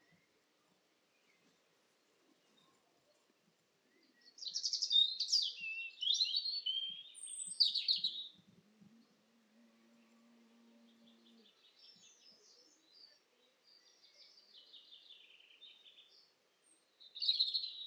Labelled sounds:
European Robin (Erithacus rubecula)
- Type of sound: song